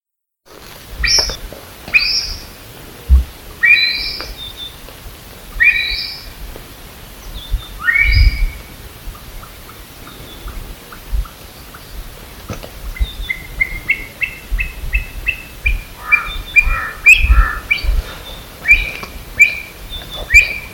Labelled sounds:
Himalayan Monal (Lophophorus impejanus)
- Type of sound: call
- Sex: male
- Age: adult
- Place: Haa, Bhutan
- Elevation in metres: 3000
- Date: 2020-01-27 08:00
- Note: Male calling loudly in the vicinity of a small flock of females. Male seen displaying just prior to when this recording was taken